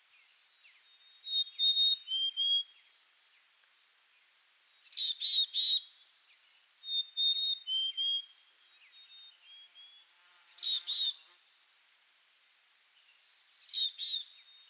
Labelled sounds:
Mountain Chickadee (Poecile gambeli)